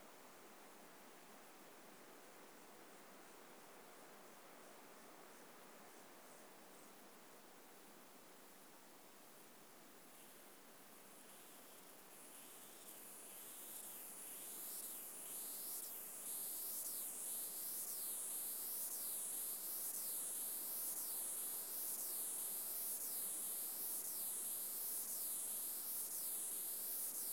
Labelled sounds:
Stripe-winged Grasshopper (Stenobothrus lineatus)
- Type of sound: calling song
- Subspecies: lineatus
- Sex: male
- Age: adult
- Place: Durmitor, Tara canon and surrounding mountains, Tepca, Montenegro
- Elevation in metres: 550
- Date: 1988-08-01
- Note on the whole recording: Filename: 0066b.wav; tape: UX-Pro90; tape no.: YU4/88:335-506